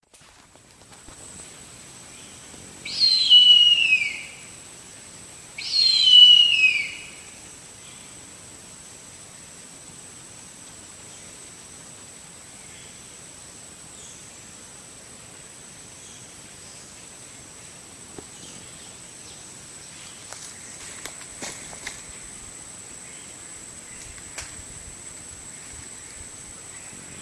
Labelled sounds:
Harpy Eagle (Harpia harpyja)
- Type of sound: alarm call
- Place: Paramana (South), Matoury, French Guiana
- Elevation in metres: 10
- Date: 2016-05-14 16:10
- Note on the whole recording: alarm call by female near the nest (same as XC316473)